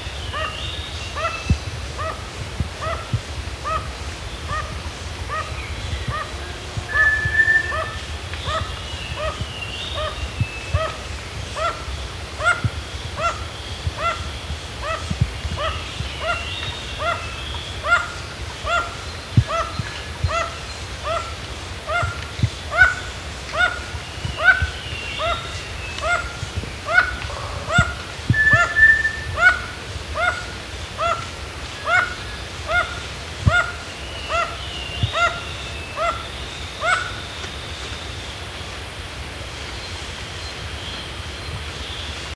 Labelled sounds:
Chestnut-tipped Toucanet (Aulacorhynchus derbianus)
- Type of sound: song